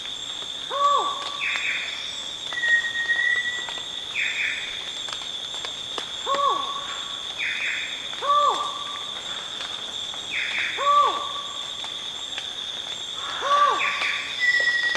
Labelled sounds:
Collared Forest Falcon (Micrastur semitorquatus)
- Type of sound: call
- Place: Montaña de los Navas, Tolú, Sucre, Colombia
- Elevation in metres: 40